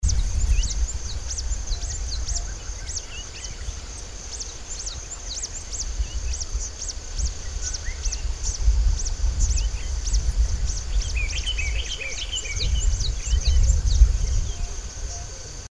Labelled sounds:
Dusky Twinspot (Euschistospiza cinereovinacea)
- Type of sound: song
- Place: Kinjila, Angola
- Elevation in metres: 1100
- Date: 2019-09-22 16:30